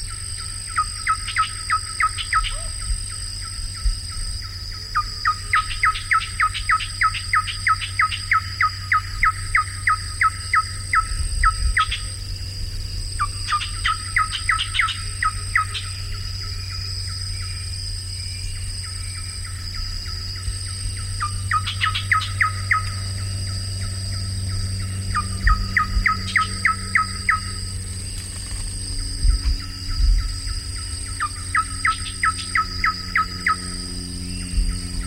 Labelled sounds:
Bold-striped Tit-Babbler (Mixornis bornensis)
- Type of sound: song